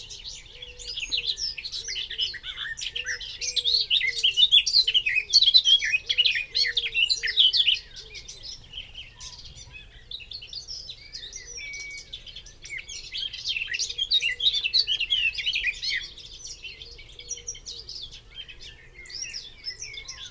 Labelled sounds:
Garden Warbler (Sylvia borin)
- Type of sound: song